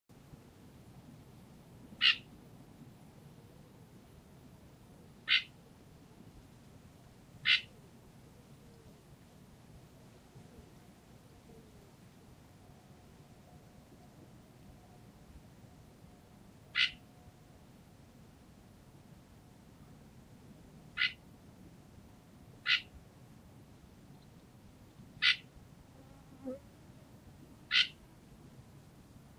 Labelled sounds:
Great Reed Warbler (Acrocephalus arundinaceus)
- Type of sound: call
- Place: Brandenburg (near Spreenhagen), Brandenburg, Germany
- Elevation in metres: 40
- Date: 2017-08-06 05:26